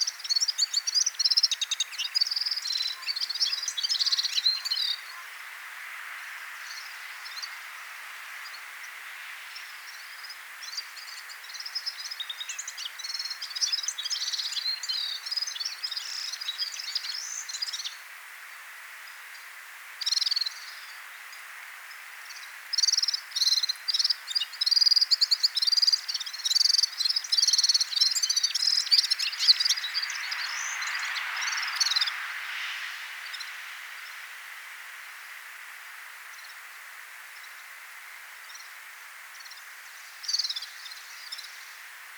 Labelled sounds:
Red-fronted Serin (Serinus pusillus)